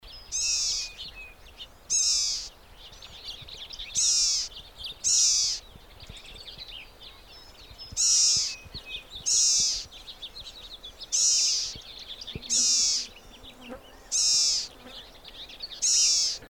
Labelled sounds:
California Gnatcatcher (Polioptila californica)
- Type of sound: call
- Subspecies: pontilis
- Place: Mision San Fernando, Mexico
- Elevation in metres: 500
- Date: 2006-05-07